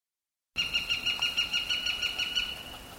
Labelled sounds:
Northern Goshawk (Accipiter gentilis)
- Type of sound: call
- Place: Naarden, Gooise Meren, Noord-Holland, Netherlands
- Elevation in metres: 10
- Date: 2013-03-03 15:15